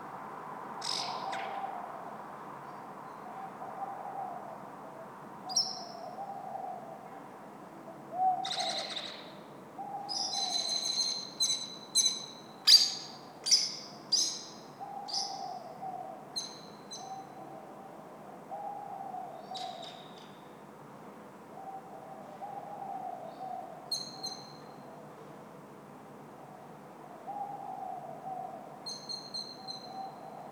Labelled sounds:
Chinese Blackbird (Turdus mandarinus)